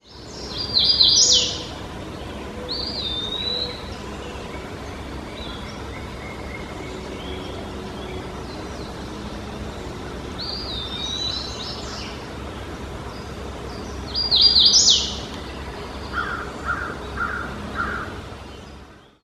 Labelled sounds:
Hooded Warbler (Setophaga citrina)
- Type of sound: song
- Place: Goat Hill Serpentine Barrens, Chester County, Pennsylvania, United States
- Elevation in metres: 120
- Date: 2016-06-18 07:00